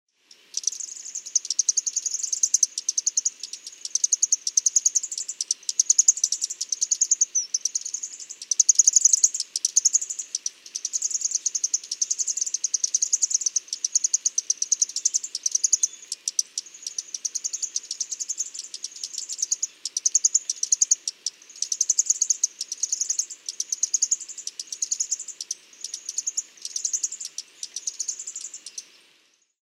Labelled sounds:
Fire-breasted Flowerpecker (Dicaeum ignipectus)
- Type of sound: call
- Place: Kunkuli, Kedarnath NP, Uttarakhand, India
- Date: 2019-04-17 08:30
- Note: In the rain